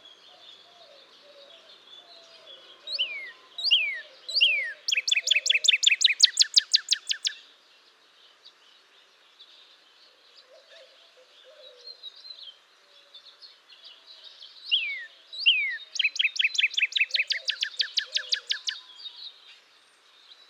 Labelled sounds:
Northern Cardinal (Cardinalis cardinalis)
- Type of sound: song